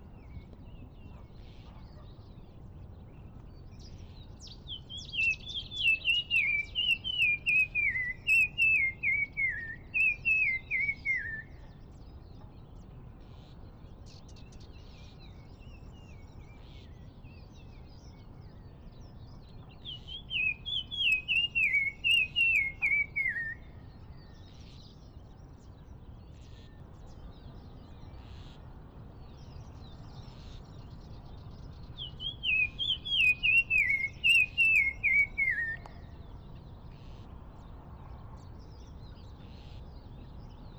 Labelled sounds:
Black-crowned Tchagra (Tchagra senegalus)
- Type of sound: song
- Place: Oued Massa, Morocco
- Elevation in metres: 10
- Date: 2024-03-04 08:30
- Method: in the hand